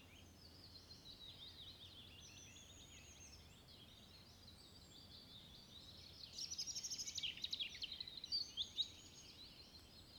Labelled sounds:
European Robin (Erithacus rubecula)
- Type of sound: song